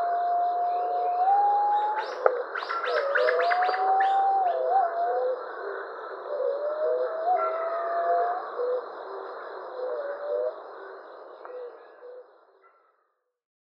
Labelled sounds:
Taiwan Green Pigeon (Treron formosae)
- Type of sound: song